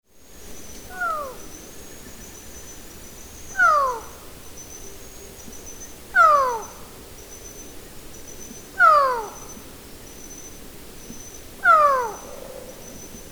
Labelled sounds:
Collared Forest Falcon (Micrastur semitorquatus)
- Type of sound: song
- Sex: female, male
- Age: adult
- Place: Lençóis, BA. Estrada da Usina Velha, Brazil
- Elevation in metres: 500
- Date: 2021-04-16 08:00